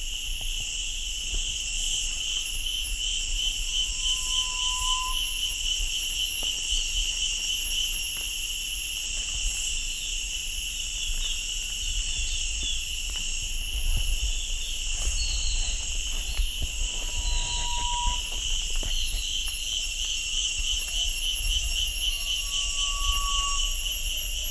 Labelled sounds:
Palau Bush Warbler (Horornis annae)
- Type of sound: song